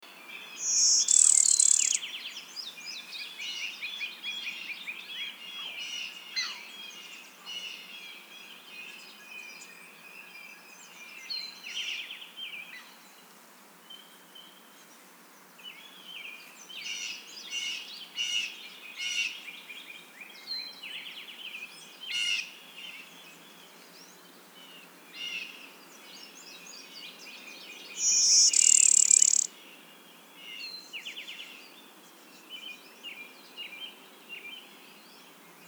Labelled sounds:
Blue-winged Warbler (Vermivora cyanoptera)
- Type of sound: song
- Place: Elsen's Hill, DuPage County, Illinois, United States
- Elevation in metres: 240
- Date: 2018-05-08 07:27
- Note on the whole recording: At times the blue jays are a little obnoxious, but not enough so to ruin to the recording